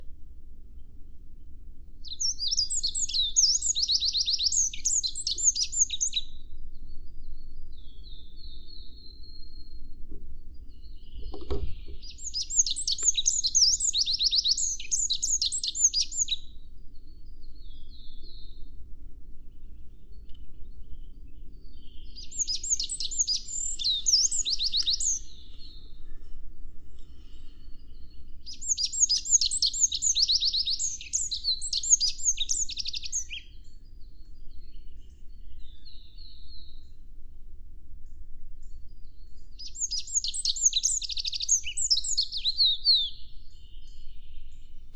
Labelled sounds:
Olive-backed Pipit (Anthus hodgsoni)
- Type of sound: song
- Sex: male
- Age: adult
- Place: Bogdain Khid, Bayanzu'rx, Ulaanbaatar, Mongolia
- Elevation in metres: 1900
- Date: 2023-05-22 07:50